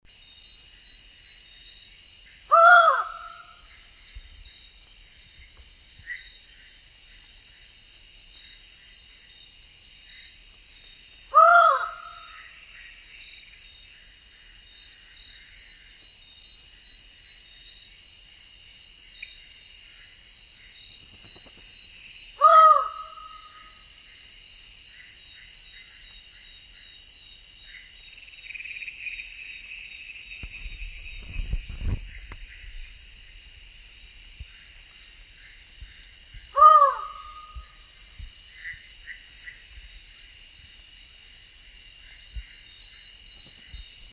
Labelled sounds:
Giant Scops Owl (Otus gurneyi)
- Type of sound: call
- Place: Philippines Baluno Station, Zamboanga Watershed, Mindanao, Philippines
- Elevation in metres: 730
- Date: 2010-04-19 19:22